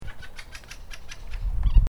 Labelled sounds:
Fieldfare (Turdus pilaris)
- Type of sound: flight call
- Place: Great Britain, Rutland, England, United Kingdom
- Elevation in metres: 110
- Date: 2021-01-02 11:00
- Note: Calls from bird flying across canal; followed by Moorhen